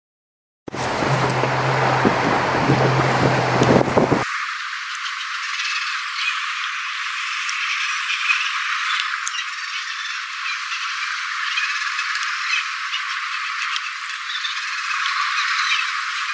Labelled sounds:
Fairy Prion (Pachyptila turtur)
- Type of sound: call, flight call
- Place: Antipodes Islands, New Zealand
- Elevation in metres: 0
- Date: 2015-11-26 11:30
- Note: This is a very noisy recording because of the wind and waves. Taken at the entry to "Prion Cave" on the southeast coast of the largest Antipodes Island, at Ringdove Bay. This was recorded as a video file with a Sony NEX-6 camera with stereo fixed microphone. The file was transformed into a mp3 audio file. Sounds lower than about 1.2 kH were filtered out, as there was a lot of low-frequency noise. Still, it is a marginal recording. These were originally identified as Fulmar Prions but I have been since informed that the resident species on the Antipodes is Fairy Prion. Several prions were flying around the entrance to the cave as well as inside while the recording was made. We later had good looks as well as photos of Prions that landed inside the cave